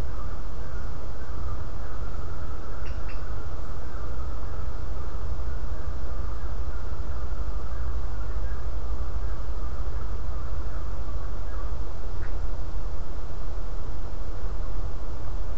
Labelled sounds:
Black Tinamou (Tinamus osgoodi)
- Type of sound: song